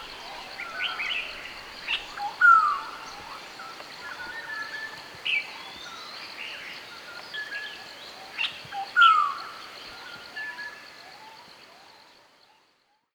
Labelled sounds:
Black-hooded Oriole (Oriolus xanthornus)
- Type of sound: song